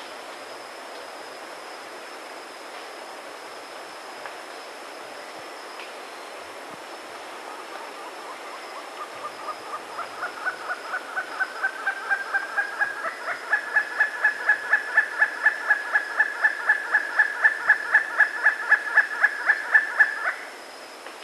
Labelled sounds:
White-collared Kite (Leptodon forbesi)
- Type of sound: song